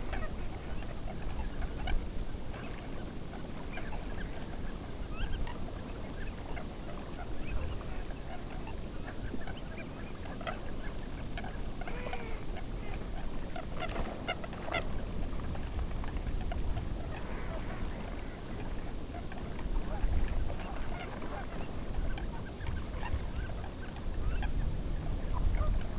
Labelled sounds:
American Coot (Fulica americana)
- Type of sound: call